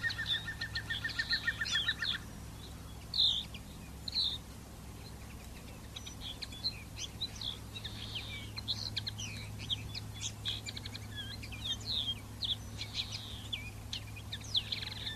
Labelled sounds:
Common Linnet (Linaria cannabina)
- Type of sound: song